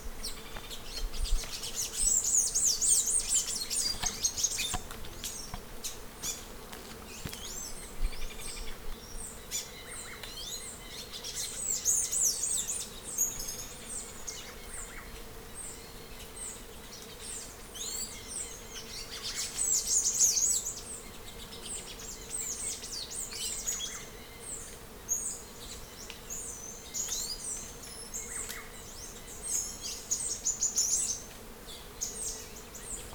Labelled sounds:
Palm Tanager (Thraupis palmarum)